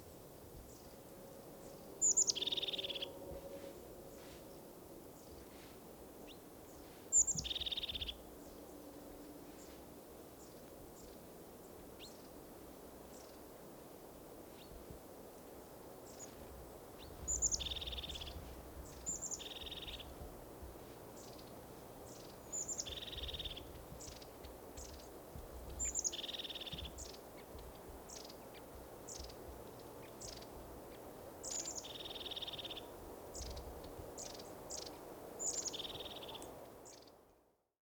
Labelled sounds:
European Crested Tit (Lophophanes cristatus)